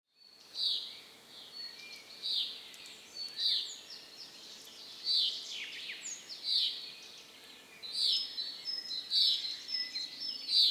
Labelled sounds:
Common Chaffinch (Fringilla coelebs)
- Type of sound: call
- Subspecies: transcaspia
- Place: Darkesh, Maneh Va Samalqan, North Khorasan Province, Iran
- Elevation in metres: 1600
- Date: 2022-04-29 19:05